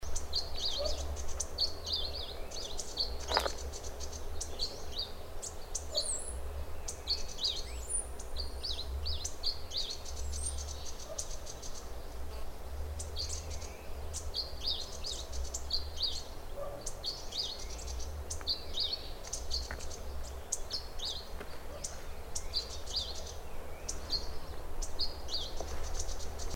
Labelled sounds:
Claudia's Leaf Warbler (Phylloscopus claudiae)
- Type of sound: call
- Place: Lama Monastery, nr Wolong, Sichuan, China
- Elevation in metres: 2200
- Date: 2022-07-03 17:00